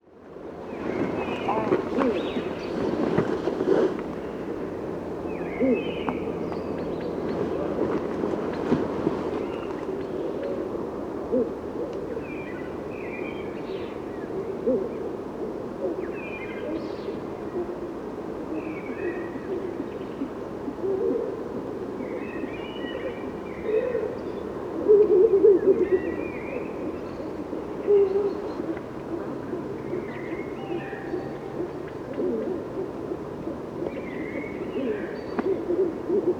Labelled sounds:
Eurasian Eagle-Owl (Bubo bubo)
- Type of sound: song
- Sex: female, male
- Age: adult
- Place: Nyköping, Nyköping Municipality, Södermanlands län, Sweden
- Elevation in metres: 10
- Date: 2022-03-22 18:40
- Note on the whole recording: Protected but well known place in Nyköpings kommun. Most probably mating